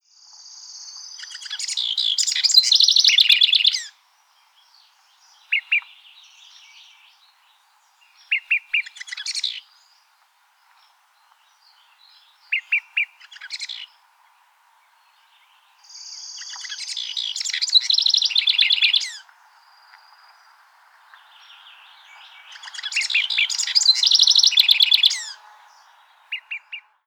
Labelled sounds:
House Wren (Troglodytes aedon)
- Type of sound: song
- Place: Atascadero, California, Cerro Alto Campground, United States
- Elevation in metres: 320
- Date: 2013-05-04 7:54